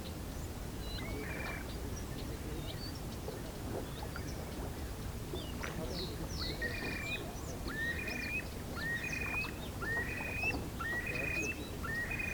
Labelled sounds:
Common Reed Bunting (Emberiza schoeniclus)
- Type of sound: song